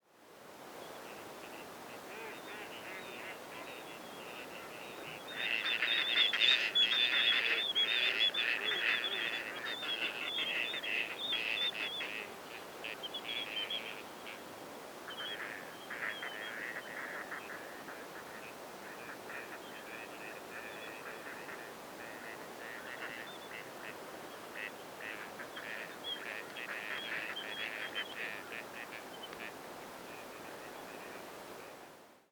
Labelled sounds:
Gadwall (Mareca strepera)
- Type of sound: flight call, song
- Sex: male
- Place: Sääre, Saaremaa Parish, Saare maakond, Estonia
- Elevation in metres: 0
- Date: 2023-10-24 08:30